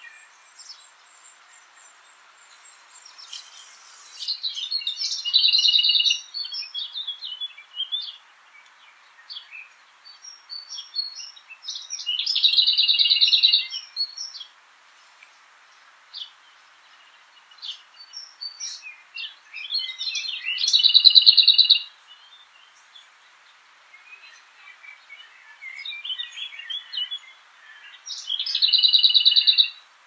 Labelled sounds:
Lesser Whitethroat (Curruca curruca)
- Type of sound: song